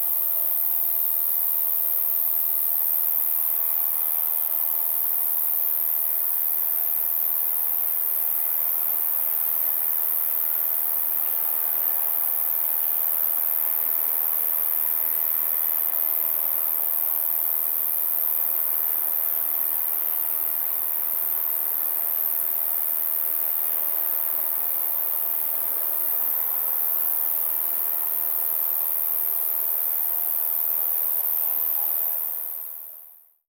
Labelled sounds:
Large Conehead (Ruspolia nitidula)
- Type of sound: calling song